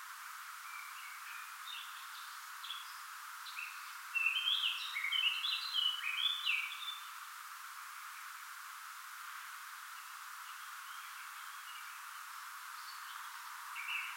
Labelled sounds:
Eurasian Blackcap (Sylvia atricapilla)
- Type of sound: song